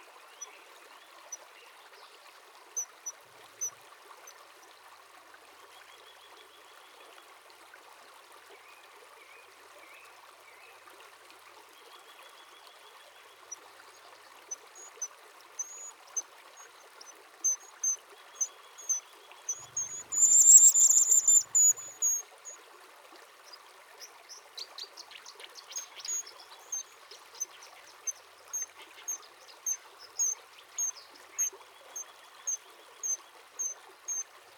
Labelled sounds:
White-throated Dipper (Cinclus cinclus)